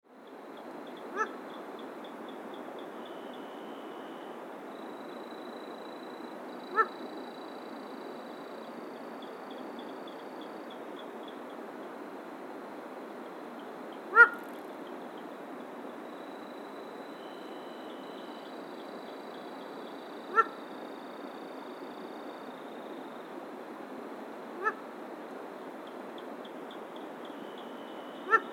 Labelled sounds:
Madagascar Owl (Asio madagascariensis)
- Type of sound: call
- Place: Ranomafana National Park, Madagascar
- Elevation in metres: 950
- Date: 2019-08-10